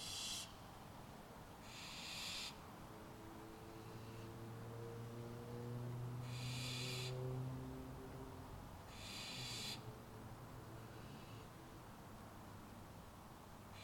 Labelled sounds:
Western Barn Owl (Tyto alba)